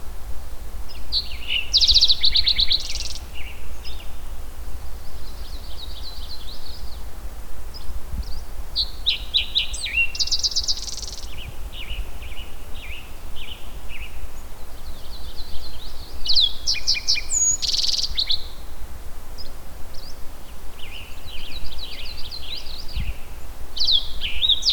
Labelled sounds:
Green-tailed Towhee (Pipilo chlorurus)
- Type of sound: song
- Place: Jonesville Canyon Trail, Butte County, California, United States
- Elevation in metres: 1685
- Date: 2021-06-18 08:32
- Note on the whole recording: Site is in the northern Sierra Nevada in mixed conifer woodland. Bird was in the upper branches of a White Fir, probably at least 25-30 m above the ground. It stayed there for at least 10-15 minutes until I gave up trying to see it and moved away. Recording was normalized to -3 dB, no other modifications